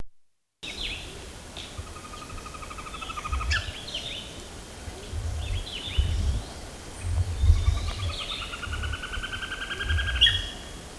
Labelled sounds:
Greyish Mourner (Rhytipterna simplex)
- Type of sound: song
- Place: Noel Kempff Mercado National Park, El Ecanto, Bolivia
- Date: 2002-11-01 06:54